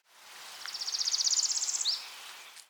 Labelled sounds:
Northern Parula (Setophaga americana)
- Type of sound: song
- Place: Loxahatchee NWR, Palm Beach County, Florida, United States
- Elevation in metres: 10
- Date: 2016-04-26 18:06
- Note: Singing from a tall Long-leaf Pine